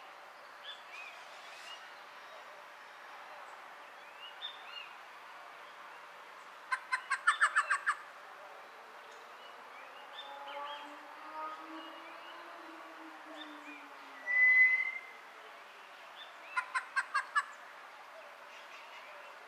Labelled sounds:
Clay-colored Thrush (Turdus grayi)
- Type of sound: call